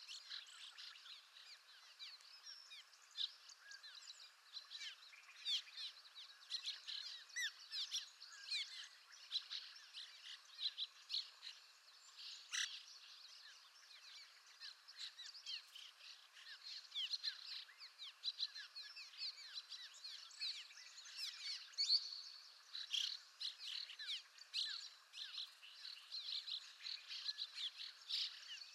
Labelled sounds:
American Cliff Swallow (Petrochelidon pyrrhonota)
- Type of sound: call